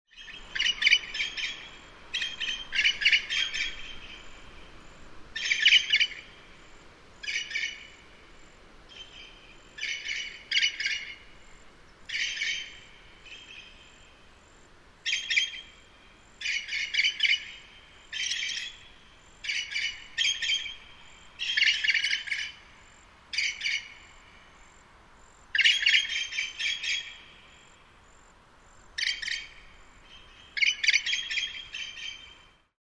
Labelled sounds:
Grey Currawong (Strepera versicolor)
- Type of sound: call
- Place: Missionary Road, North Bruny, Tasmania, Australia
- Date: 2023-10-30 12:00